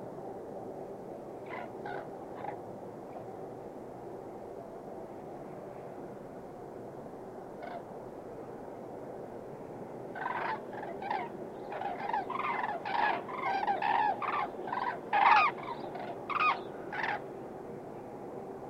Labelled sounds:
Common Crane (Grus grus)
- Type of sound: flight call